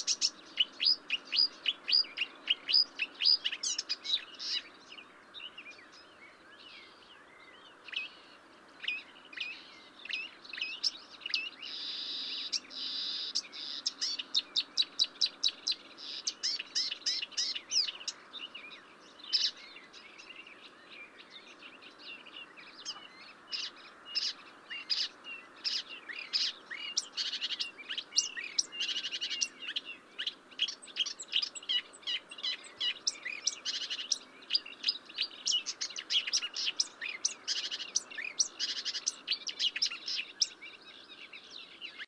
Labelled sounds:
Marsh Warbler (Acrocephalus palustris)
- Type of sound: song